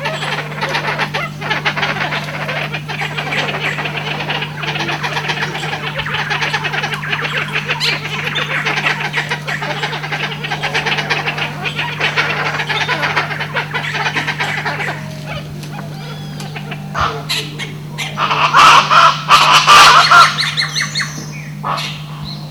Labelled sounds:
Chaco Chachalaca (Ortalis canicollis)
- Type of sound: song